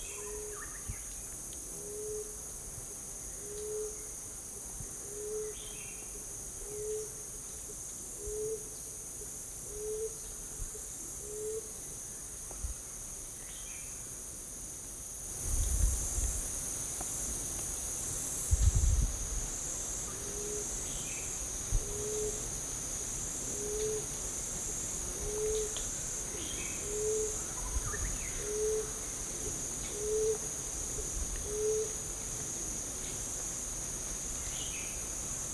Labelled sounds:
Common Emerald Dove (Chalcophaps indica)
- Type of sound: call